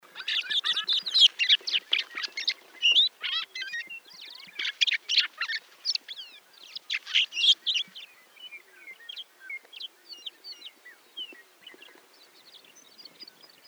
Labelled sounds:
Western Meadowlark (Sturnella neglecta)
- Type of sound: song
- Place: Grasslands National Park of Canada (near Val Marie), Division No. 4, Saskatchewan, Canada
- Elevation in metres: 800
- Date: 2014-06-07 04:26